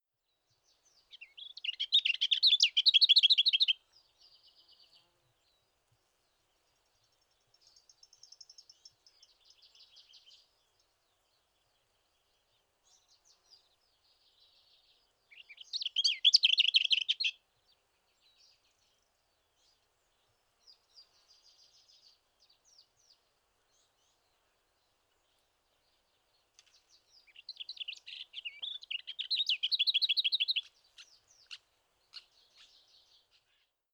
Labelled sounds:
Lesser Whitethroat (Curruca curruca)
- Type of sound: song
- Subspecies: blythi
- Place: Kabansky Zakaznik, Buryatiya Republits, Russian Federation
- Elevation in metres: 440
- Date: 2018-06-14 10:30